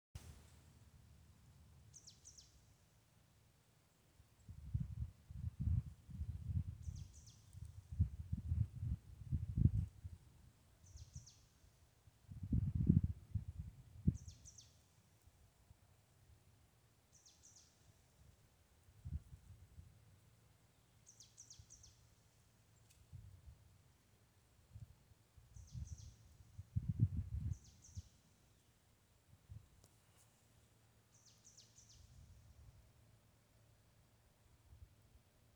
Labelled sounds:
Marsh Tit (Poecile palustris)
- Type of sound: song
- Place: Mottalciata, Provincia di Biella, Piemonte, Italy
- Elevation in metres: 280
- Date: 2023-03-03 14:55